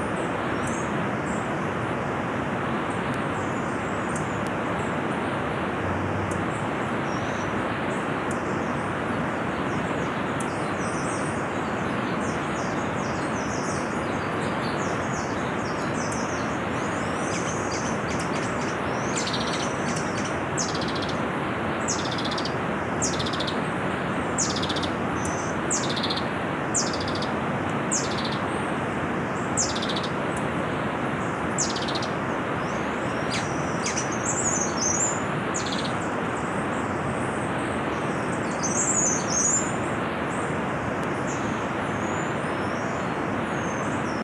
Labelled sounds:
Mountain Wren (Troglodytes solstitialis)